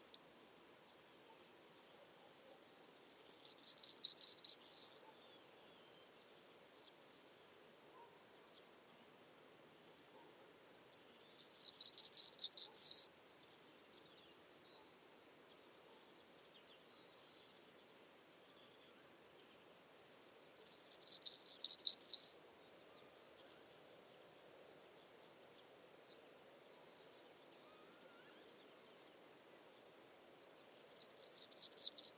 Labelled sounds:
Yellowhammer (Emberiza citrinella)
- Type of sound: song